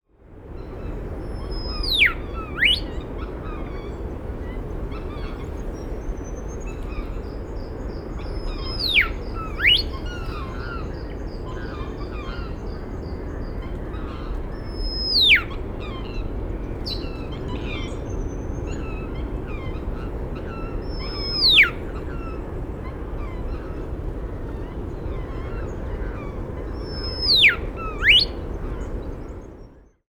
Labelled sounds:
Olive Whistler (Pachycephala olivacea)
- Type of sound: song
- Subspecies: apatetes
- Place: Ansons Bay, Break O'Day Council, Tasmania, Australia
- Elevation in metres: 10
- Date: 2020-11-22 09:30